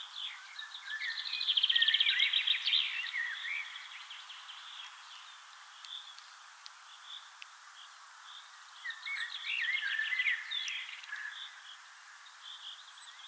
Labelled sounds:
Common Blackbird (Turdus merula)
- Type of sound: song